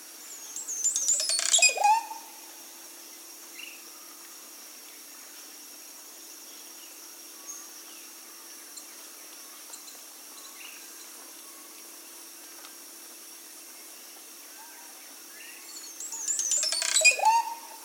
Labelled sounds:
Olive Oropendola (Psarocolius bifasciatus)
- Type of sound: song